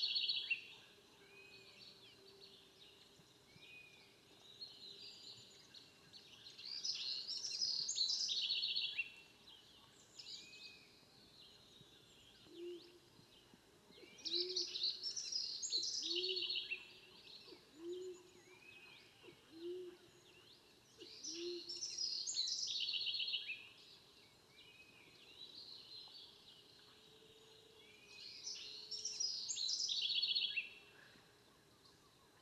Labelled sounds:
Band-tailed Pigeon (Patagioenas fasciata)
- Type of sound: song